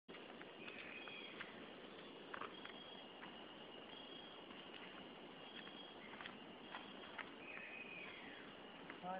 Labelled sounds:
Great Eared Nightjar (Lyncornis macrotis)
- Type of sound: flight call
- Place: India Perumthodu Forest Station, India
- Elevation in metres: 50
- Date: 2011-02-11 19:20